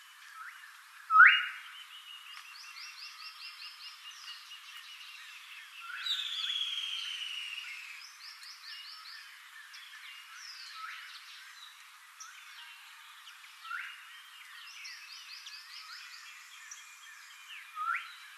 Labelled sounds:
Pale-browed Tinamou (Crypturellus transfasciatus)
- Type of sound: song
- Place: Jorupe reserve, east of Macará, Loja, Ecuador
- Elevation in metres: 700
- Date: 2015-01-19 07:00